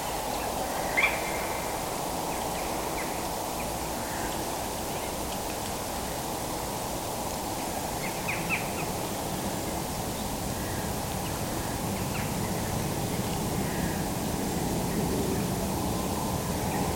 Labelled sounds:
Eurasian Jay (Garrulus glandarius)